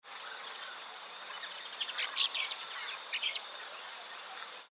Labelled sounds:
Bronze Mannikin (Spermestes cucullata)
- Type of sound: flight call
- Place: Mwenge, Kyenjojo, Western Region, Uganda
- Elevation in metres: 1500
- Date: 2015-03-10 08:01
- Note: Small group feeding on the ground. Habitat: secondary evergreen forest, shrubland, field, papyrus swamp